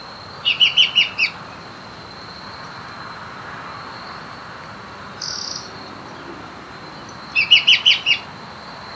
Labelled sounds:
Fuscous Flycatcher (Cnemotriccus fuscatus)
- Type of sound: alarm call
- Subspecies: fuscatior
- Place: Setor Samambaia, mata seca, perto da UFG-Agronomia, Goiânia-Goiás, Brazil
- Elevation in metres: 750
- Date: 2020-05-06 8:06